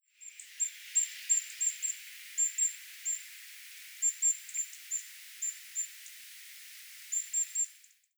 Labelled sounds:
Common Firecrest (Regulus ignicapilla)
- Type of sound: alarm call, call
- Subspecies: ignicapilla
- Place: Heeswijk, Montfoort, Utrecht, Netherlands
- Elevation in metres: 1
- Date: 2021-12-17 16:47